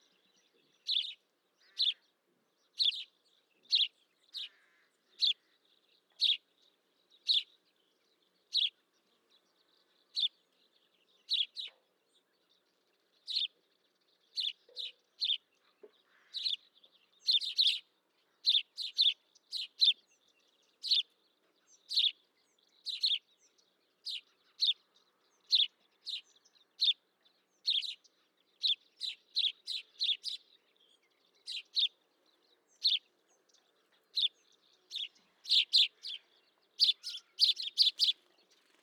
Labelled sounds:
House Sparrow (Passer domesticus)
- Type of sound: call, song
- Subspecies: bactrianus
- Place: Korgalzhyn nature reserve, Aqmola province, Kazakhstan
- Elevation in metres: 300
- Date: 2009-05-13 12:00